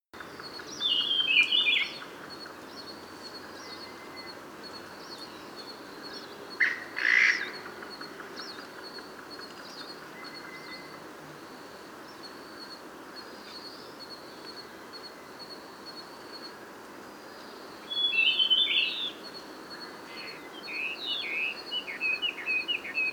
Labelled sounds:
Dusky Fulvetta (Schoeniparus brunneus)
- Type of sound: song
- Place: Nanheng, Taiwan
- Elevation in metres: 1500
- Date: 2020-04-15 07:00